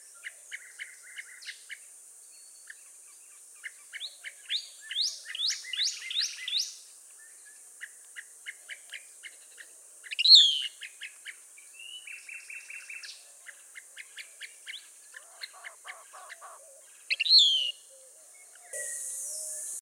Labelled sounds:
Thick-billed Kingbird (Tyrannus crassirostris)
- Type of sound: call